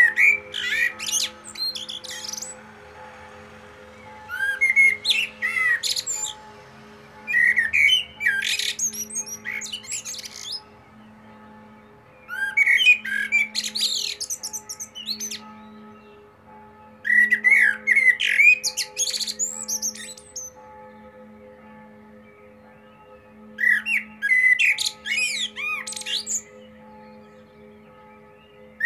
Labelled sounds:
Common Blackbird (Turdus merula)
- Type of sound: song